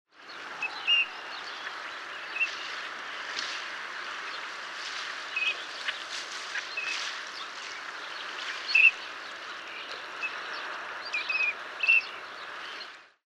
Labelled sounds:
Yellow-billed Teal (Anas flavirostris)